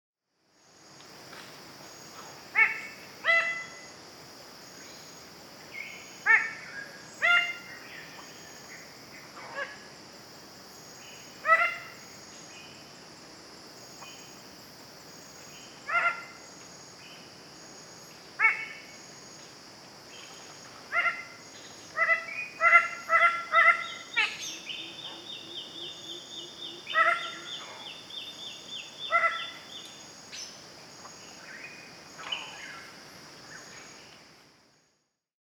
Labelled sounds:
Red Bird-of-paradise (Paradisaea rubra)
- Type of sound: call, song
- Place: Kota Waisai, Kabupaten Raja Ampat, Papua Barat, Indonesia
- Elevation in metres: 30
- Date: 2019-08-27 08:00